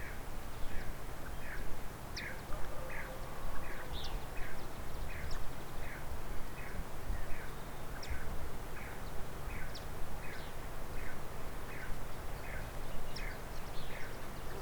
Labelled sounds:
Tawny-breasted Tinamou (Nothocercus julius)
- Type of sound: song